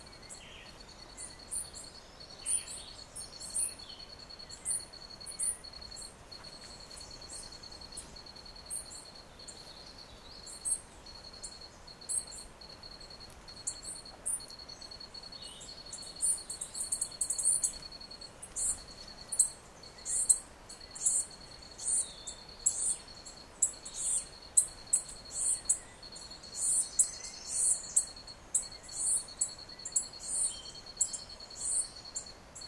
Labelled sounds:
Common Bush Tanager (Chlorospingus flavopectus)
- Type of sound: call